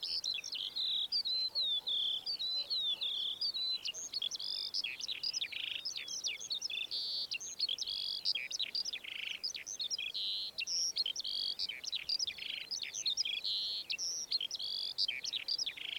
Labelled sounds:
Eurasian Skylark (Alauda arvensis)
- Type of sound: song